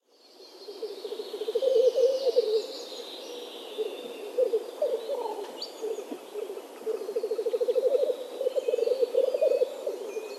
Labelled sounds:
Black Grouse (Lyrurus tetrix)
- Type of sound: display
- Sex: male
- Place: Turpaa, Kouvola, Kymenlaakso, Finland
- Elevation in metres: 60
- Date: 2020-05-12 05:55